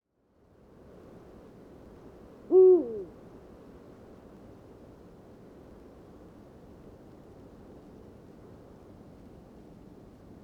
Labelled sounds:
Eurasian Eagle-Owl (Bubo bubo)
- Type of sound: song
- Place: Södermanland, Sweden
- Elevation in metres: 20
- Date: 2022-02-20 18:35